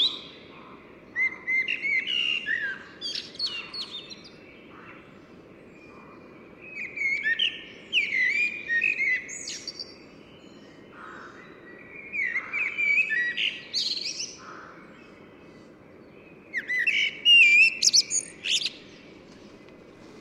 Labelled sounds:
Common Blackbird (Turdus merula)
- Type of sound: song